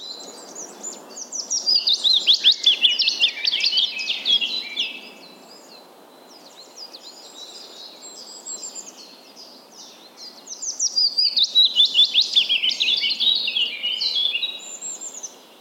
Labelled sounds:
Willow Warbler (Phylloscopus trochilus)
- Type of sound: song